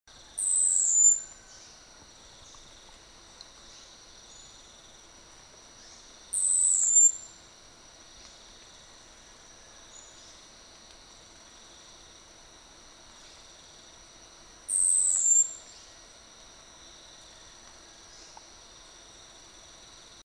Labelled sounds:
Long-tailed Bush Warbler (Locustella caudata)
- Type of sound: song
- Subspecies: unicolor
- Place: Mindanao; Mt. Kitanglad, Philippines
- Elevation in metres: 1500
- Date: 2010-04-16